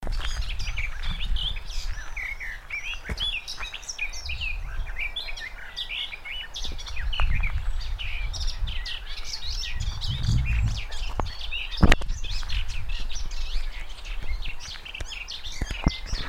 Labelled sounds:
Garden Warbler (Sylvia borin)
- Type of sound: song
- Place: Rottenschwil, Muri, Aargau, Switzerland
- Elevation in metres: 380
- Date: 2015-05-30 09:00